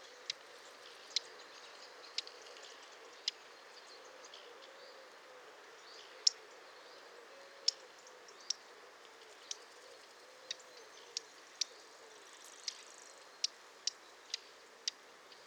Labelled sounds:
Common Grasshopper Warbler (Locustella naevia)